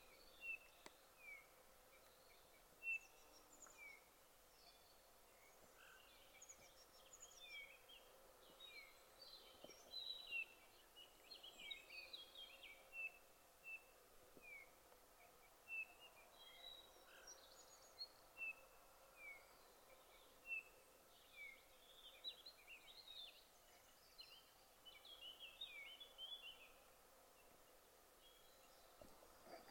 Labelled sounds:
Eurasian Bullfinch (Pyrrhula pyrrhula)
- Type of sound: call
- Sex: female, male
- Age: adult
- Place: Quiroga (near Hórreos), Lugo, Galicia, Spain
- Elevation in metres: 900
- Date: 2023-04-06 12:00